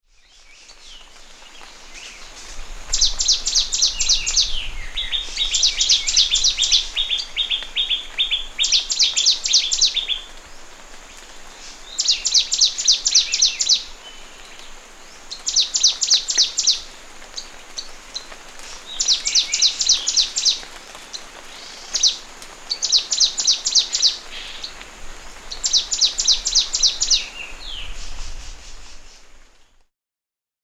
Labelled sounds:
Common Tailorbird (Orthotomus sutorius)
- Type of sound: song
- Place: Cuc Phuong, Vietnam
- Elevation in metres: 200